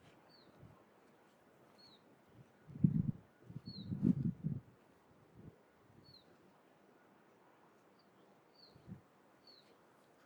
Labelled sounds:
Common Chiffchaff (Phylloscopus collybita)
- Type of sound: call
- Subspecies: tristis
- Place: Easington, East Riding of Yorkshire, England, United Kingdom
- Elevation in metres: 10
- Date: 2014-11-30 12:00
- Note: Presume tristis doing an unusual Siskin like down slurred call